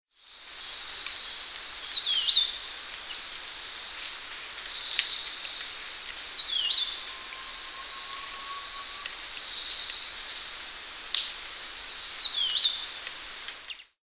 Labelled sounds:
Tepui Vireo (Vireo sclateri)
- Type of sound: song
- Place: Lower escalera, Bolivar, Venezuela
- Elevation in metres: 700
- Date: 2002-07-26 00:00